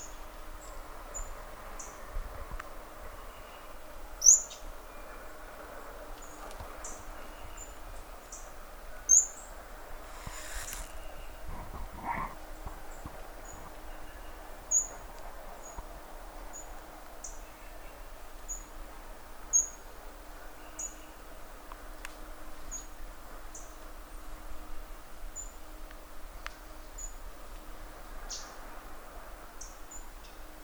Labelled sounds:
Pacific-slope Flycatcher (Empidonax difficilis)
- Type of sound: call